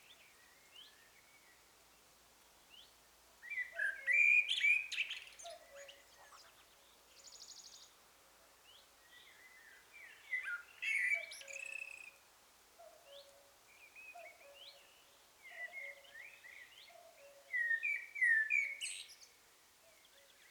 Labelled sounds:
Common Blackbird (Turdus merula)
- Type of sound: song